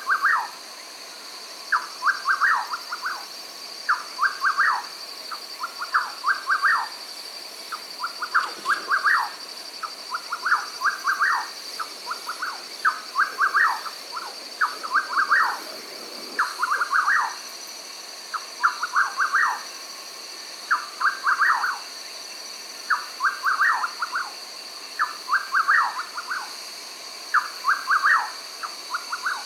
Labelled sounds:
Rufous Nightjar (Antrostomus rufus)
- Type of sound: song